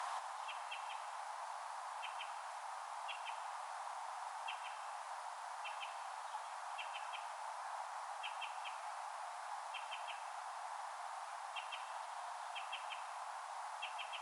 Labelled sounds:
Red Crossbill (Loxia curvirostra)
- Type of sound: call
- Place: Siebentischwald, Augsburg, Bavarian Swabia, Bavaria(katta 1), Germany
- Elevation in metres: 500
- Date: 2016-02-12 08:30
- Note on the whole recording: "very excited call-[aggression?] -{male?}" -- in mixed forest -- sound was trapped